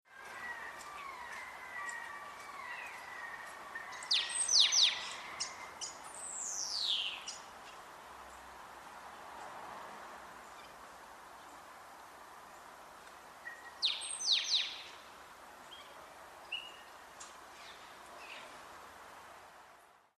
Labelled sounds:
Spotless Starling (Sturnus unicolor)
- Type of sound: song
- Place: Colina do Sagrado Coração de Jesus, São Vicente (near Braga), Braga, Braga, Portugal
- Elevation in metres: 240
- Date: 2020-03-09 17:36